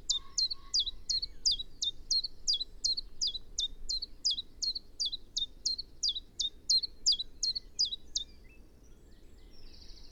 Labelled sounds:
Common Chiffchaff (Phylloscopus collybita)
- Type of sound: song